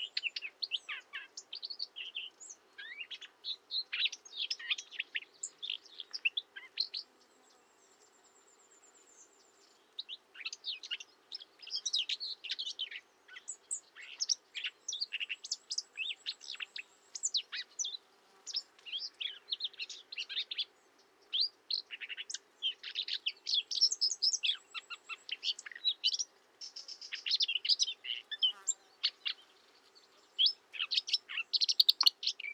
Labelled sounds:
Common Whitethroat (Curruca communis)